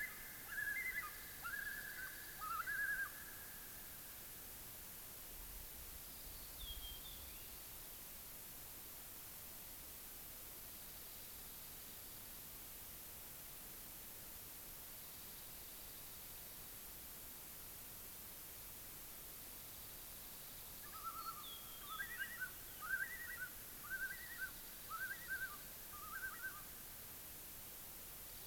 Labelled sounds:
Common Loon (Gavia immer)
- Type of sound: song